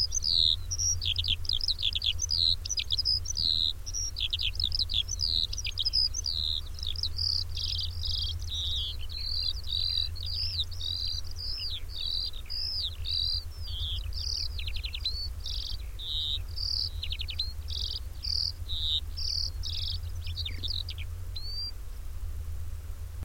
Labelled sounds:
Eurasian Skylark (Alauda arvensis)
- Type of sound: Song